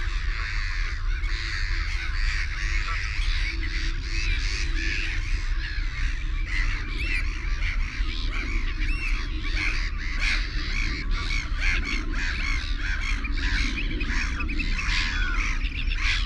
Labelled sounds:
Black-headed Gull (Chroicocephalus ridibundus)